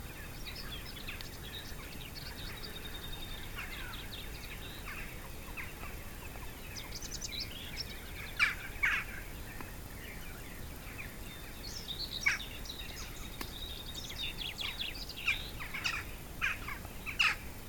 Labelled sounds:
Western Jackdaw (Coloeus monedula)
- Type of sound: flight call
- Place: COMINES-WARNETON, Warneton, Etangs du Bon coin, HAINAUT, WALLONIE., Belgium
- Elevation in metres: 20
- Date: 2020-05-31 09:19